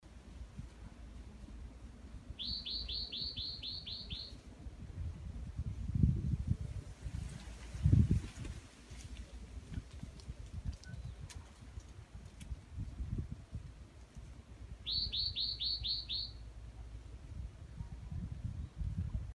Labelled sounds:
Providencia Vireo (Vireo approximans)
- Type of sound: song
- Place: Providencia, San Andrés y Providencia, Colombia
- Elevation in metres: 10
- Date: 2016-05-25 08:30